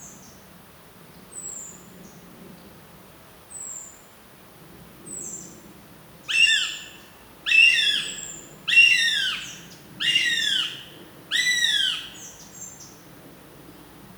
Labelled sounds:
Northern Goshawk (Accipiter gentilis)
- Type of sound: call